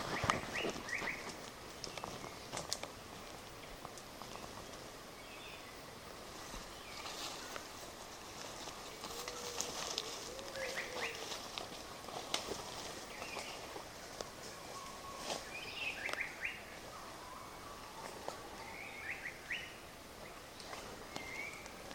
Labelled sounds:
Southern Variable Pitohui (Pitohui uropygialis)
- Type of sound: call
- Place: Lake Murray, Middle Fly, Western Province, Papua New Guinea
- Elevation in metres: 40
- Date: 2016-06-13 08:00
- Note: These birds have very well defined black and orange plumage with a well defined breast gorget, and rich orange coloured; they resemble Hooded Pitohui but are larger and more ragged, and don't look like the birds from Kiunga which are much less blackish on the head and neck and not so richly coloured. They are supposed on range to be brunneiceps but this does not seem to match up, they are much more like the SE PNG meridionalis. Vocals are also rather distinct to Kiunga birds, I suspect this complex needs more work on sorting out what is what